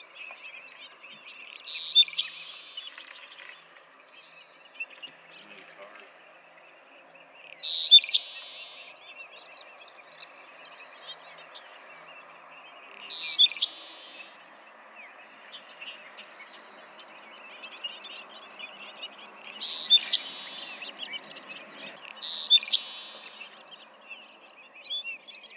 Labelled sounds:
Seaside Sparrow (Ammospiza maritima)
- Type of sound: song